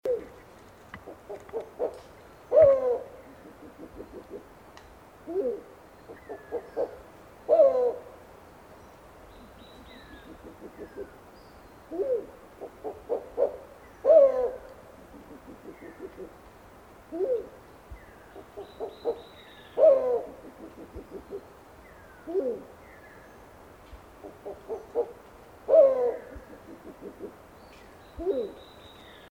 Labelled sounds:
Rufous-banded Owl (Strix albitarsis)
- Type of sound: song
- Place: Bosque Cachil, Peru
- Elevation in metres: 2500
- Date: 2010-07-10 05:55
- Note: In response to playback. two individuals. one observed 10 m. up in large Podocarpus sp. tree